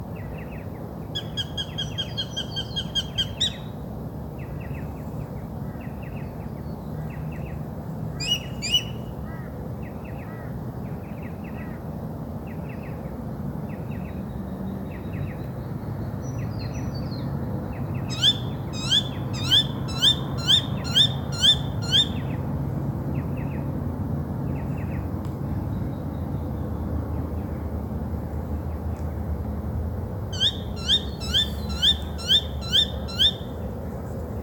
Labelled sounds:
Spangled Drongo (Dicrurus bracteatus)
- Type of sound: song
- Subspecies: bracteatus
- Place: Nudgee Beach, Brisbane City, Queensland, Australia
- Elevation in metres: 0
- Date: 2020-07-20 14:41